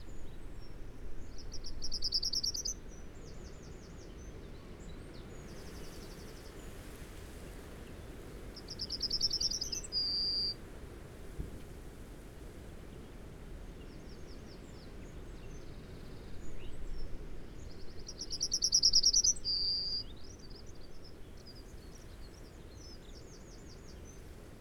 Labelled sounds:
Yellowhammer (Emberiza citrinella)
- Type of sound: song
- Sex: male
- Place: Ryedale District (near West Heslerton), North Yorkshire, England, United Kingdom
- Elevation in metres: 170
- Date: 2015-05-28 06:31